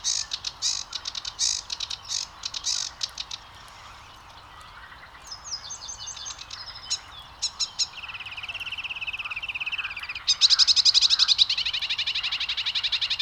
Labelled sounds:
Sedge Warbler (Acrocephalus schoenobaenus)
- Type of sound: song